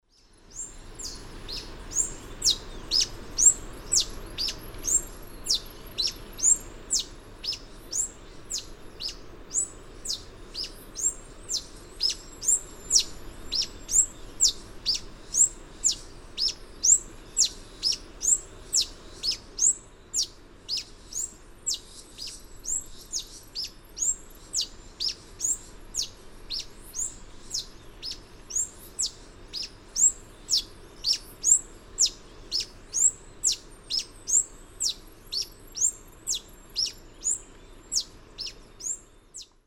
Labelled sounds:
Yellow-throated Bush Tanager (Chlorospingus flavigularis)
- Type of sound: dawn song
- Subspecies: flavigularis
- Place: Napo: km 11.6 Narupa-Loreto road, Ecuador
- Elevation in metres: 1275